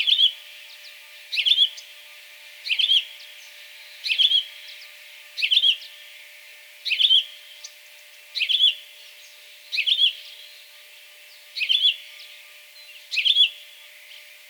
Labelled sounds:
Cassin's Finch (Haemorhous cassinii)
- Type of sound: call